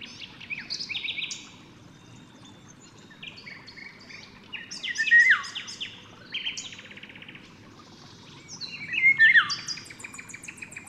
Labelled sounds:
Eurasian Golden Oriole (Oriolus oriolus)
- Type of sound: song